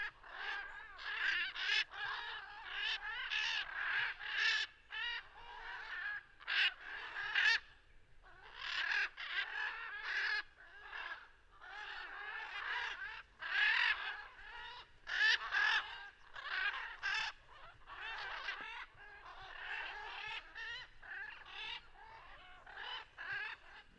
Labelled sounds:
Military Macaw (Ara militaris)
- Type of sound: call, flight call
- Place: San José del Chilar, San Pedro Jaltepetongo, Oaxaca, Mexico
- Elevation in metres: 750
- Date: 2021-10-02 07:30